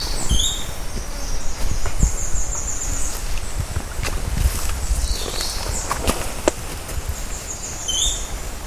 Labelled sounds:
Scale-crested Pygmy Tyrant (Lophotriccus pileatus)
- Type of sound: song
- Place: Milpe, Pichincha, Ecuador
- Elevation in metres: 1000
- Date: 2012-03-18
- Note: 0°L